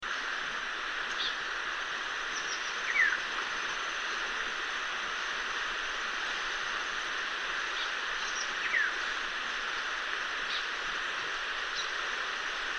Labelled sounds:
Buff-breasted Wren (Cantorchilus leucotis)
- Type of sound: song
- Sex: male
- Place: Quebrada la Honda, zona 1, Ibagué, Tolima, Colombia
- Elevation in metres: 850
- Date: 2017-07-20